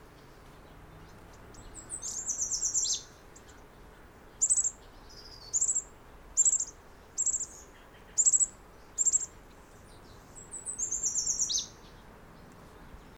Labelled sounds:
American Yellow Warbler (Setophaga aestiva)
- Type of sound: song